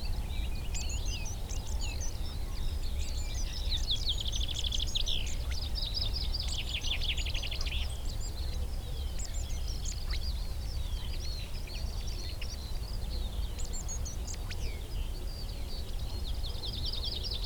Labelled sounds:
Long-tailed Tit (Aegithalos caudatus)